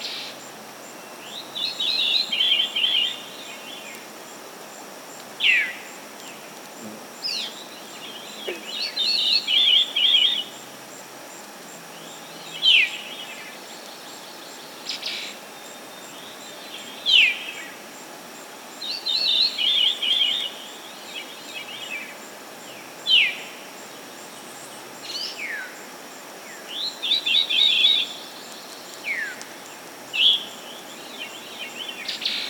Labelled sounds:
Veery (Catharus fuscescens)